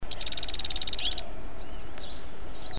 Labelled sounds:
Belding's Yellowthroat (Geothlypis beldingi)
- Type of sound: rattle
- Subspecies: goldmani
- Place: San Isidro, Rio La Purisima, Baja Sur, Mexico
- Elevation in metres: 100
- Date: 2007-03-16 07:30